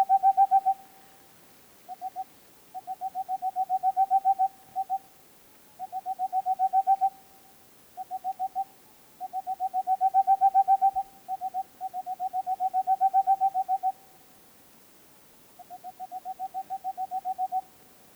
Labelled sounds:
Boreal Owl (Aegolius funereus)